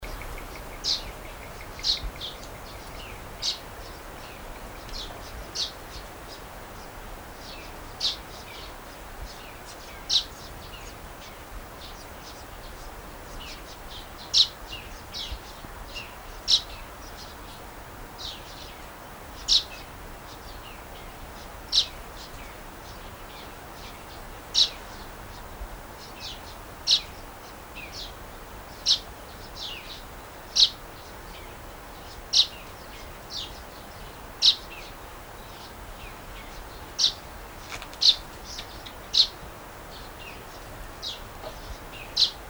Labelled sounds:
Brown-bellied Swallow (Orochelidon murina)
- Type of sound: call
- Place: Reserva Iguaque (SFF), Villa de Leyva, Boyaca, Colombia
- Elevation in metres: 2850
- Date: 2002-06-26 18:01
- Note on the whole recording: Sunset, around a roof gallery used like roost